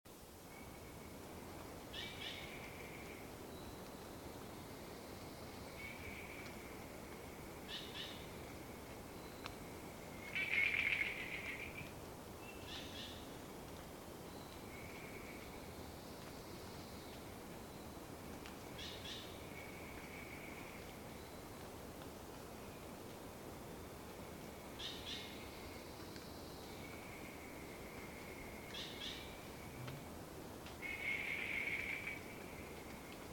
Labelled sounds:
Southern Mountain Cacique (Cacicus chrysonotus)
- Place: Vereda Carrizal, Sisavita, Colombia
- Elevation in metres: 2400
- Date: 2002-03-22